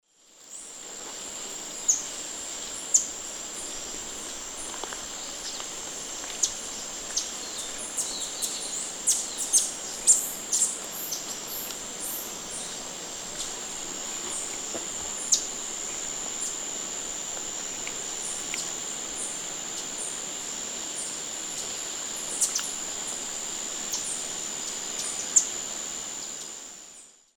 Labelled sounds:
Blue-browed Tanager (Tangara cyanotis)
- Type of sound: call
- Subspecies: lutleyi
- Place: Napo: Pacto Sumaco road, Ecuador
- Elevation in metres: 1305